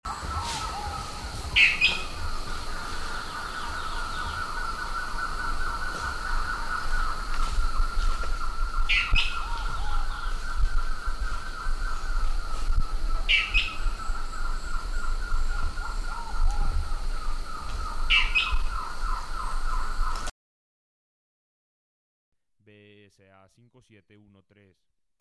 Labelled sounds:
Dwarf Tyrant-Manakin (Tyranneutes stolzmanni)
- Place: PNN Chiribiquete, cunaré- Amú, Colombia
- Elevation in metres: 350
- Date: 2001-01-02